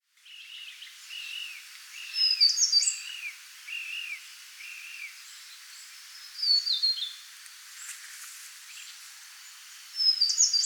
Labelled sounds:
Scarlet Myzomela (Myzomela sanguinolenta)
- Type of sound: song
- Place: Yungaburra, Queensland, Australia
- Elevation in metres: 700
- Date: 2013-08-03 09:45